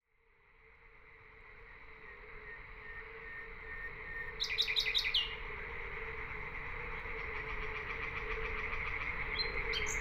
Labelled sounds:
Common Nightingale (Luscinia megarhynchos)
- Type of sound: song
- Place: Upper Lusatian Heath and Pond Landscape Biosphere Reserve (near Malschwitz), Sachsen, Germany
- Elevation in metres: 150
- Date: 2022-05-15 22:30
- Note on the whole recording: sitting in willow bush at pond margin with large reed beds DIY SASS mic array with Sennheiser MKH8020 no significant filtering Hyla arborea, Bombina bombina & other amphibians calls